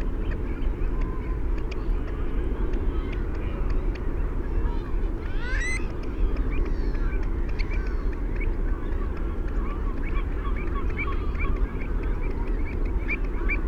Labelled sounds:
Pied Avocet (Recurvirostra avosetta)
- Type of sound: call